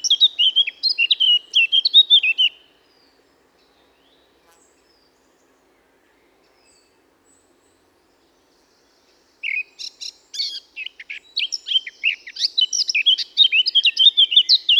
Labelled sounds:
Eurasian Blackcap (Sylvia atricapilla)
- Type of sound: song